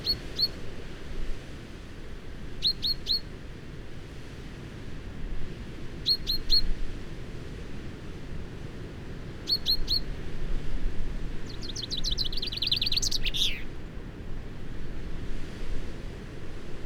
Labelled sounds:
Common Chaffinch (Fringilla coelebs)